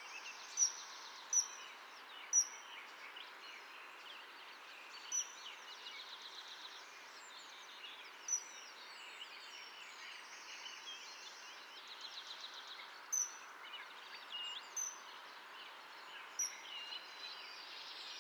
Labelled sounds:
Common Kingfisher (Alcedo atthis)